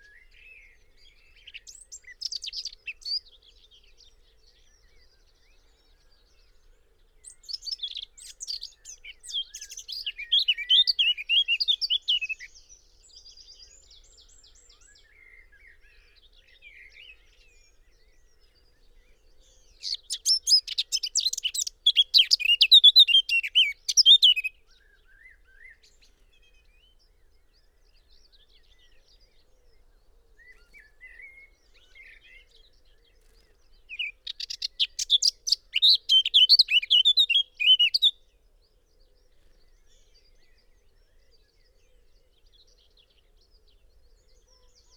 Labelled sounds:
Eurasian Blackcap (Sylvia atricapilla)
- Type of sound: song